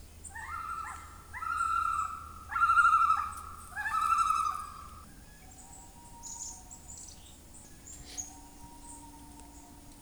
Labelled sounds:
Common Loon (Gavia immer)
- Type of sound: call
- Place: Les Laurentides Regional County Municipality (near Val-David), Laurentides, Quebec, Canada
- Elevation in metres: 420
- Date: 2023-08-12 09:30
- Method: in the hand